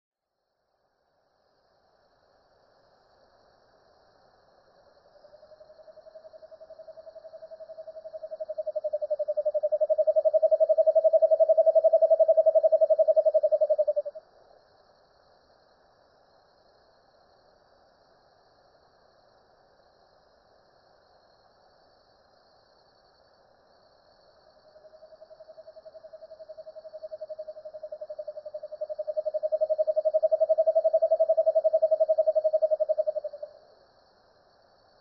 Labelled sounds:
Yungas Screech Owl (Megascops hoyi)
- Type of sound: song
- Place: Serrania de Acambuco (Alto Macueta), Tartagal, Salta, Argentina
- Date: 2005-03-24